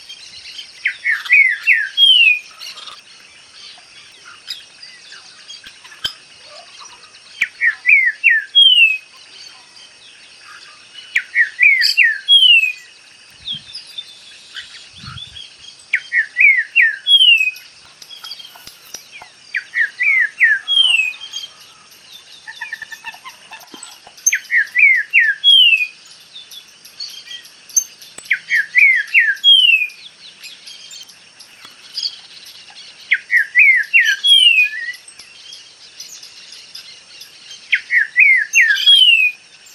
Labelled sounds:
Blue-grey Saltator (Saltator coerulescens)
- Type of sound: song
- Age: adult
- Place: Piscicultura - Goiânia, Goiânia, Goiás, Brazil
- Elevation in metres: 700
- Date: 2020-10-25 7:26